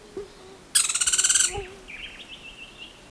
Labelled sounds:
Sepia-capped Flycatcher (Leptopogon amaurocephalus)
- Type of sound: song
- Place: Joinville, Santa Catarina, Brazil
- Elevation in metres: 20
- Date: 2016-11-08 06:40